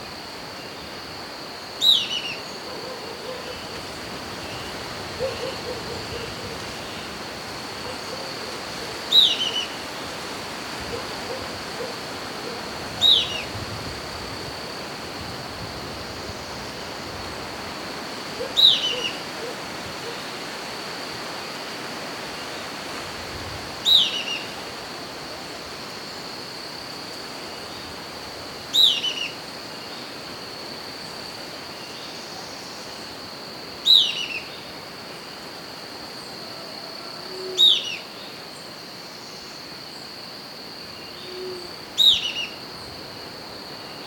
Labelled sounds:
Euler's Flycatcher (Lathrotriccus euleri)
- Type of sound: duet, song
- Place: Plataforma, San Martin, Peru
- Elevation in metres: 1600
- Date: 2013-06-26 07:30